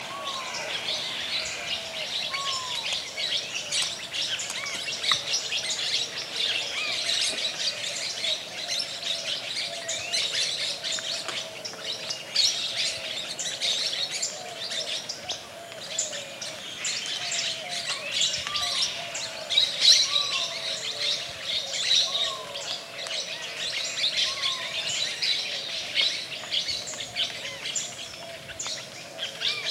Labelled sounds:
Mexican Parrotlet (Forpus cyanopygius)
- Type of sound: call
- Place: Singayta, San Blas, Nayarit, Mexico
- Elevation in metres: 50
- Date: 2002-03-31 07:00
- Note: ID certainty 100%. (Archiv. tape 144 side B track 17 seq. A)